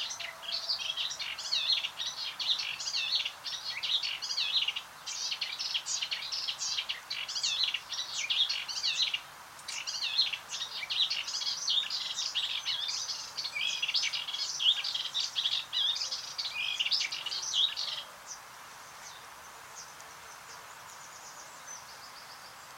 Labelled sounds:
Melodious Warbler (Hippolais polyglotta)
- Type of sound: song